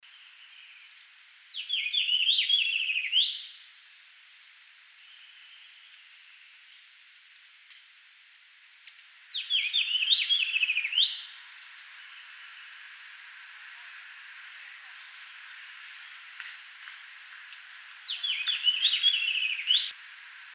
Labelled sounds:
Black-ringed White-eye (Zosterops anomalus)
- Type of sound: song
- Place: Bantimurung - Bulusaraung National Park, Maros, South Sulawesi, Indonesia
- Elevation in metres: 240
- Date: 2014-08-11 10:00
- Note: Same bird as XC193874. Heavily filtered to remove low-pitched traffic and high pitched insects